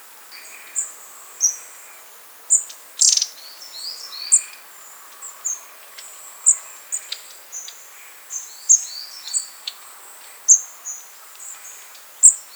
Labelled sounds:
Long-tailed Tit (Aegithalos caudatus)
- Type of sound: call
- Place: Zellsee-Süd Weilheim-Schongau (near Wessobrunn), Upper Bavaria, Bavaria, Germany
- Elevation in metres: 600
- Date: 2023-09-03 09:57
- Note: a little flock of Long-tailed Tits, moving through the big trees of the riparian vegetation, between water and yew forest of Paterzell. Weather warm, becoming hot. Cut from Soundscape XC828753